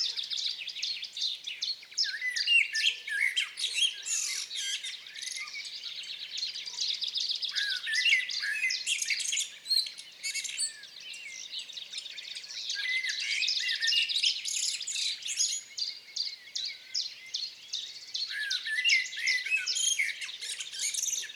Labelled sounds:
Common Blackbird (Turdus merula)
- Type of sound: song